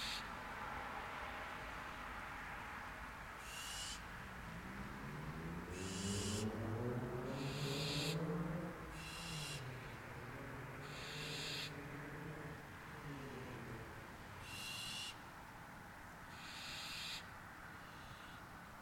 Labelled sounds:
Western Barn Owl (Tyto alba)